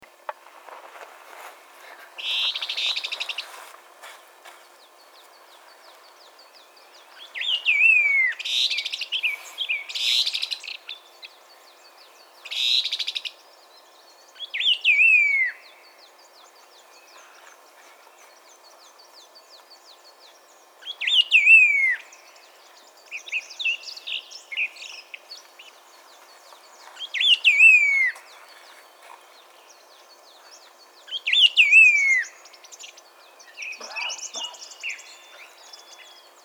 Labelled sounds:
Black-faced Laughingthrush (Trochalopteron affine)
- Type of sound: song
- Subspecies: bethelae
- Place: Sela Pass, Arunachal Pradesh, India
- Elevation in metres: 4000
- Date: 2013-04-22 06:55